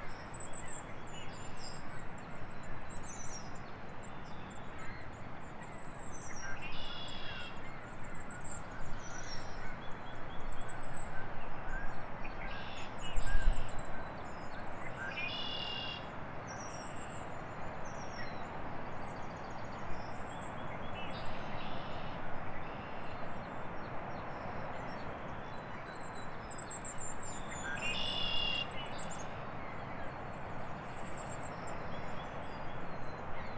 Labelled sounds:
Golden-crowned Kinglet (Regulus satrapa)